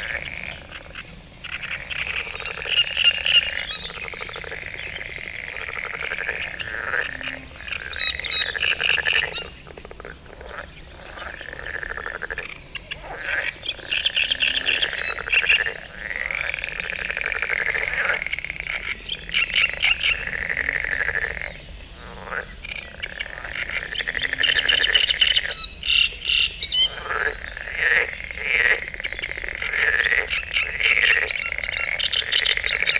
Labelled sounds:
Marsh Frog (Pelophylax ridibundus)
- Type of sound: advertisement call